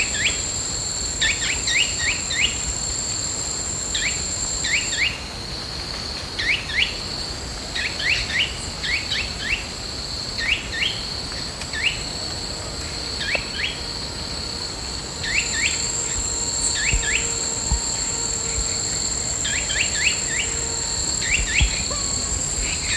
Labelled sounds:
Dwarf Tyrant-Manakin (Tyranneutes stolzmanni)
- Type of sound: call